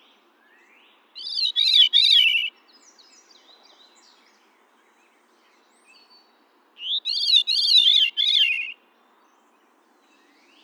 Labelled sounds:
Veery (Catharus fuscescens)